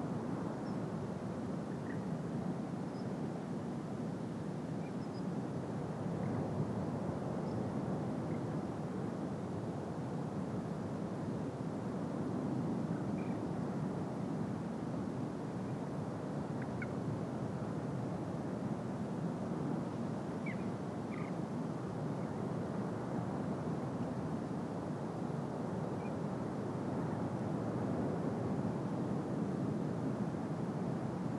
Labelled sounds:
Common Moorhen (Gallinula chloropus)
- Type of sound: nocturnal flight call